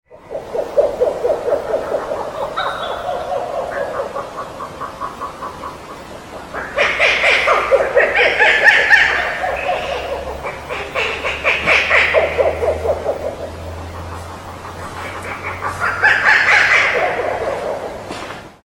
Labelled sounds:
Rufous-legged Owl (Strix rufipes)
- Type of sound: song
- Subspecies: rufipes
- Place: Chanco, Cauquenes Province, Maule Region, Chile
- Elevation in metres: 60
- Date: 2012-02-02 06:00